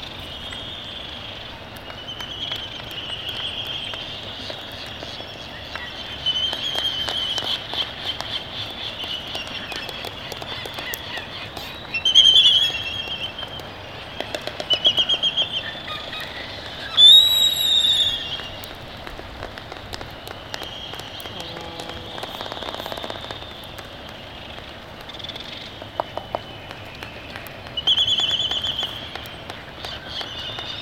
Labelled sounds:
Laysan Albatross (Phoebastria immutabilis)